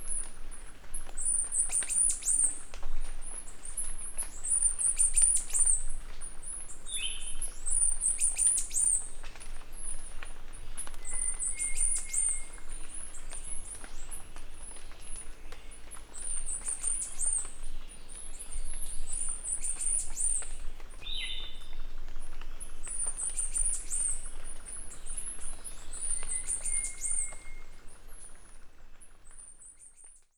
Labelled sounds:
Chestnut-capped Brushfinch (Arremon brunneinucha)
- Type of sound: song